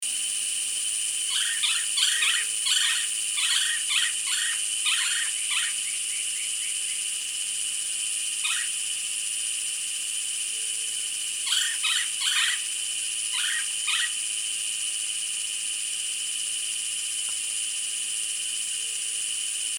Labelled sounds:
Golden-naped Woodpecker (Melanerpes chrysauchen)
- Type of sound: call
- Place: La Gamba, Puntarenas, Costa Rica
- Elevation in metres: 80
- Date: 2019-02-11